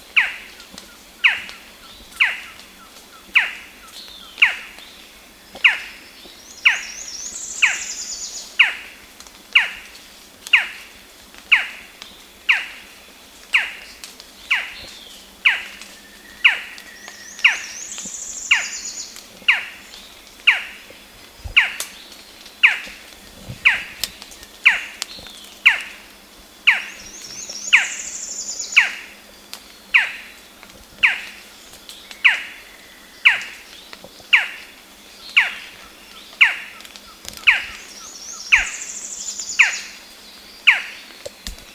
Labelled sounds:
Barred Forest Falcon (Micrastur ruficollis)
- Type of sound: call